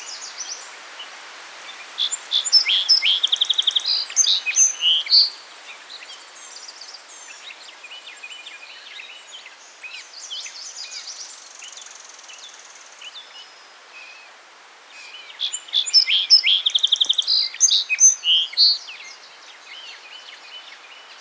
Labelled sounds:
Song Sparrow (Melospiza melodia)
- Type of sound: song